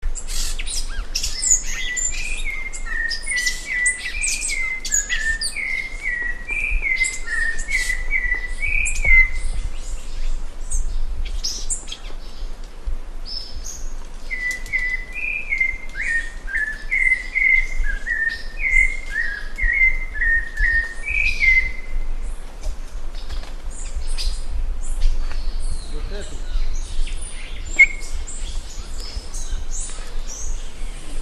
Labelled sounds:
Cocoa Thrush (Turdus fumigatus)
- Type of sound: song
- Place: Parque Estadual do Cantão, Caseara, Tocantins, Brazil
- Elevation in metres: 170
- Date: 2005-11-10 10:30